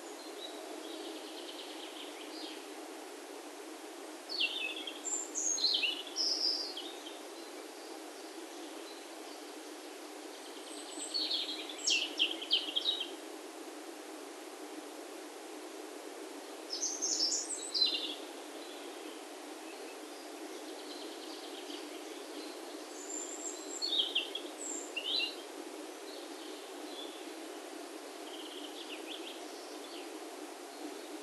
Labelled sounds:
European Robin (Erithacus rubecula)
- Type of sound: song